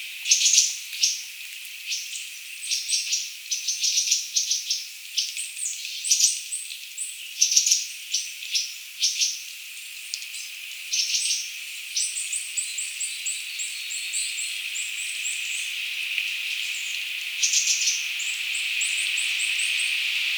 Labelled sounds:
Eurasian Nuthatch (Sitta europaea)
- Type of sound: call
- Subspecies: caucasica
- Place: Ananuri, Mtskheta-Mtianeti, Georgia
- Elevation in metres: 900
- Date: 2019-06-01 09:30
- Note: two types of calls given: loud "chat" and high-pitched "tsit"